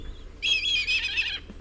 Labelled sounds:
Yellow-billed Kite (Milvus aegyptius)
- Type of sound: call
- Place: Berenty Private Reserve, spiny forest, Madagascar
- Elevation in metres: 120
- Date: 2017-11-24 14:00
- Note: calls while feeding young at nest